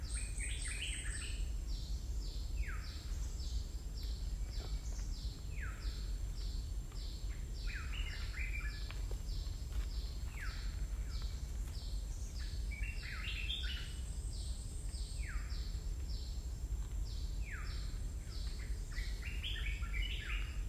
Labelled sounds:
Olive-winged Bulbul (Pycnonotus plumosus)
- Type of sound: song
- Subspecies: plumosus
- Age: adult
- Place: Jelutong Tower, Central Catchment Nature Reserve, Singapore
- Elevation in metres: 30
- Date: 2022-05-16 07:00